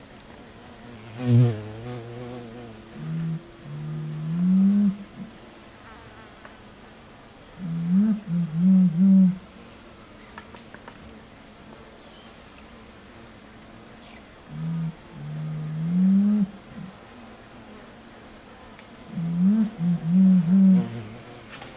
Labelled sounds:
Crestless Curassow (Mitu tomentosum)
- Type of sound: song
- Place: PNN Tuparro, Cumaribo, Vichada, Colombia
- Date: 2007-03-10